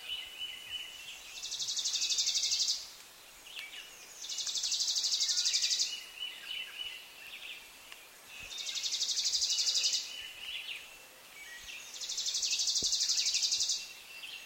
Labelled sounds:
Chipping Sparrow (Spizella passerina)
- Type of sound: dawn song?